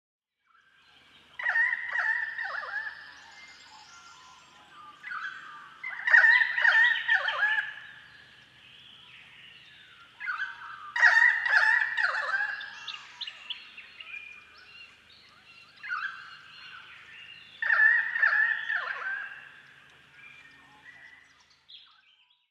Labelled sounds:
Pied Currawong (Strepera graculina)
- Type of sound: flight call
- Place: Capertee National Park, NSW, Australia
- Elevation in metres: 440
- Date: 2015-08-21 09:00